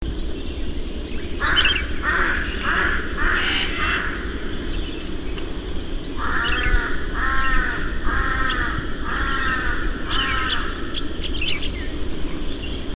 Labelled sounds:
Eastern Jungle Crow (Corvus levaillantii)
- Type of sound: call
- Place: Chiriya Tappu, South Andaman, India
- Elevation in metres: 10
- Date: 2006-12-14 06:00